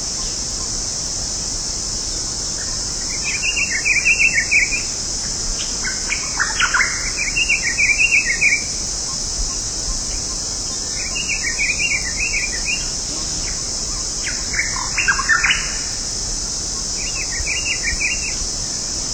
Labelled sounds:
East Coast Akalat (Sheppardia gunningi)
- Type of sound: song